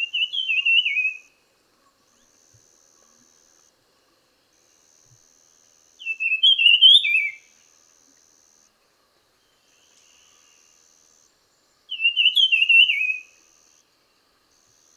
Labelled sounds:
Brown-cheeked Fulvetta (Alcippe poioicephala)
- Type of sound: call